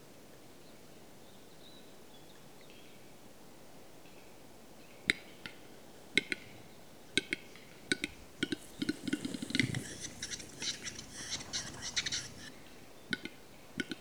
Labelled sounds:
Western Capercaillie (Tetrao urogallus)
- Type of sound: song
- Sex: male
- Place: Uppsala län, Sweden
- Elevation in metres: 30
- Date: 2024-04-21 04:45
- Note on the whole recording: Several males disputing with the top male in the lek .He manages to both keep them away and copulate with at least two of the six females that where present